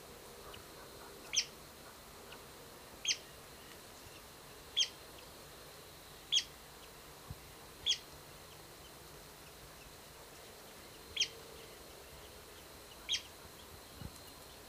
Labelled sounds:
Many-colored Rush Tyrant (Tachuris rubrigastra)
- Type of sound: call